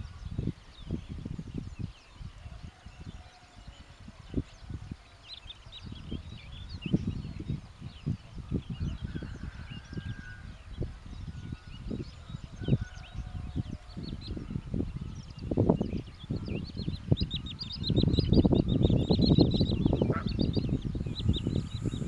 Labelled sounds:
Wood Sandpiper (Tringa glareola)
- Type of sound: song
- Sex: female, male
- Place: Toky, Pidvolochys'kyi district, Ternopil's'ka oblast, Ukraine
- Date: 2019-04-29 10:54